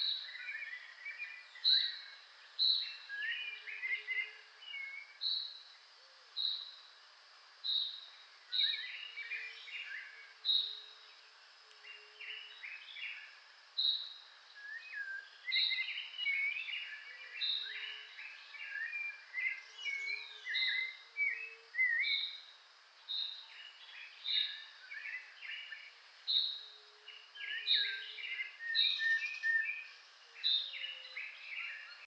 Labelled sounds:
White-throated Thrush (Turdus assimilis)
- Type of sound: song